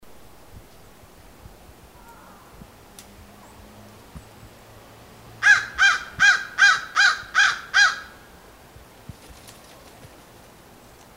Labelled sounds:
American Crow (Corvus brachyrhynchos)
- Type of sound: call
- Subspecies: brachyrhynchos
- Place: Knoxville, Tennessee, United States
- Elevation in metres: 300
- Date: 2010-04-05
- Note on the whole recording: Standard call with gurgle notes near the end